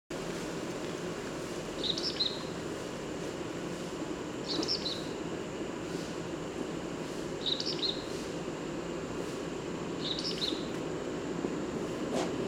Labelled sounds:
Black Bulbul (Hypsipetes leucocephalus)
- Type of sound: call, song
- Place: Botany Garden of Endemic Species Research Institude, Jiji Township, Nantou County, Taiwan Province, Taiwan
- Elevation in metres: 260
- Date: 2018-03-16 08:13
- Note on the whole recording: Telinga Stereo MK2 with Tascam DR-100MKIII This is a mixture of 4 different recording of the same bird singing in a row. Each part has been split by 3 sec silent window. ~10m far from microphone